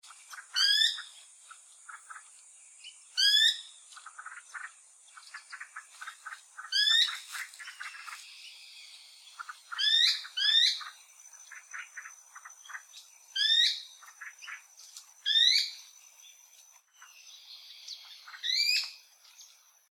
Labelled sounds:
Brownish Twistwing (Cnipodectes subbrunneus)
- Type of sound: call
- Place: Pipeline Road, Colon, Panama
- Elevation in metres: 100
- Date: 2013-02-07 10:30